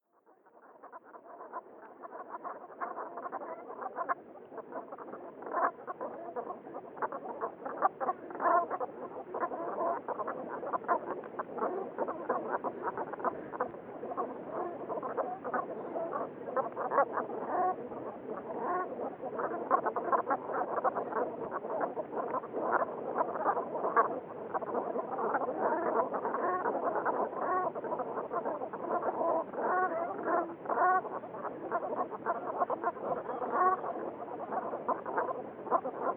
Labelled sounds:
Brant Goose (Branta bernicla)
- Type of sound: call, flight call
- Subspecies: bernicla
- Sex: female, male
- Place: Oosterend Terschelling, Terschelling, Friesland, Netherlands
- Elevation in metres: 0
- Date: 2018-01-20 16:50
- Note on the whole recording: Including 1 Black Brant (nigricans)